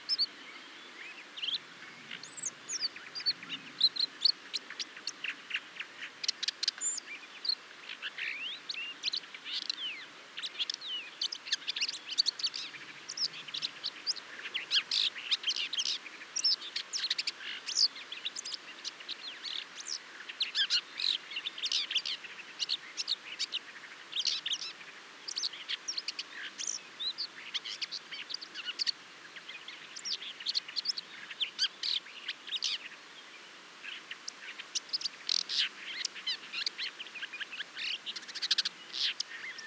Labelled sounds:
Red-backed Shrike (Lanius collurio)
- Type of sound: song